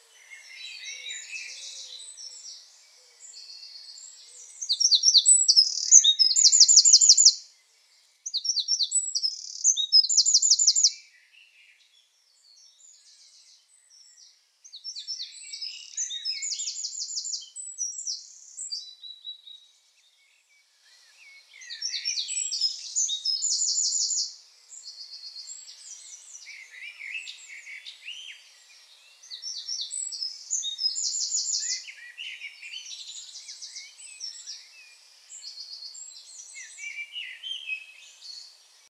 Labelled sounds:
Eurasian Wren (Troglodytes troglodytes)
- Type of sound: song